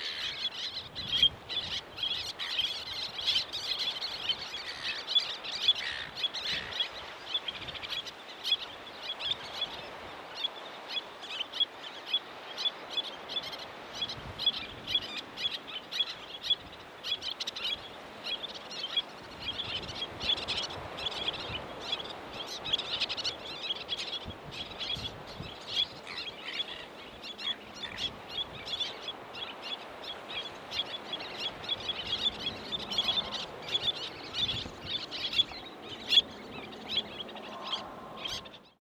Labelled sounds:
Little Tern (Sternula albifrons)
- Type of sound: call